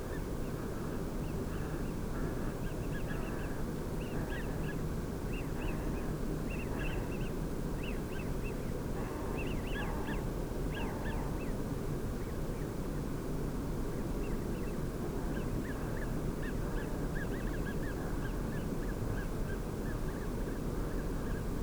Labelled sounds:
American Wigeon (Mareca americana)
- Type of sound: nocturnal flight call
- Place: Township Of Cavan Monaghan (near Millbrook), Peterborough County, Ontario, Canada
- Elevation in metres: 260
- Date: 2023-03-31 03:30
- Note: Flock of A. Wigeon migrating over my property at 3:30 a.m